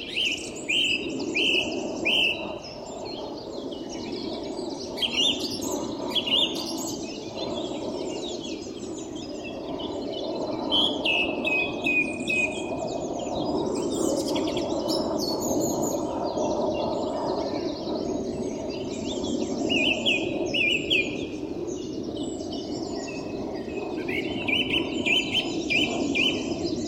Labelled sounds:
Song Thrush (Turdus philomelos)
- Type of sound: song